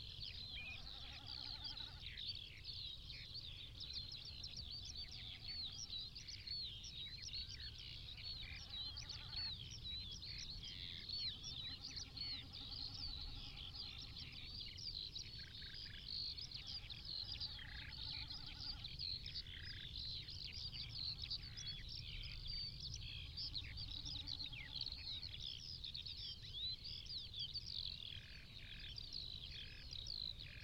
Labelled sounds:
Common Snipe (Gallinago gallinago)